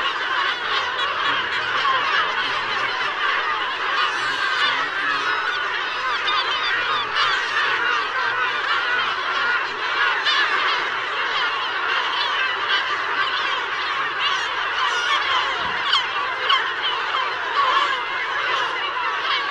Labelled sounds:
Yellow-legged Gull (Larus michahellis)
- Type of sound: call